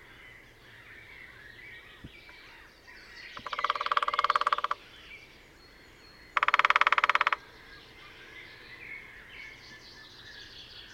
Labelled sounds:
Lesser Spotted Woodpecker (Dryobates minor)